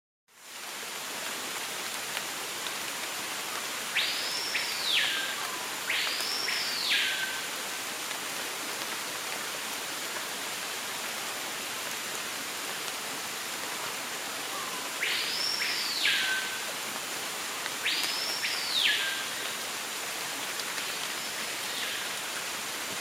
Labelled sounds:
Screaming Piha (Lipaugus vociferans)
- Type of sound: call
- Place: Mana, Arrondissement of St.-Laurent-du-Maroni, French Guiana
- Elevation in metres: 20
- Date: 2019-12-26 10:00